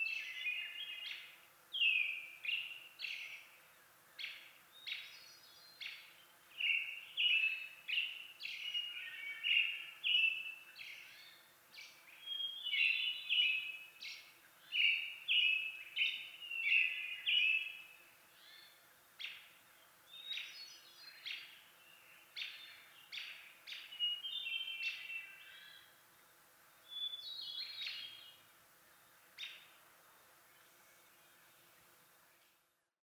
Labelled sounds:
American Robin (Turdus migratorius)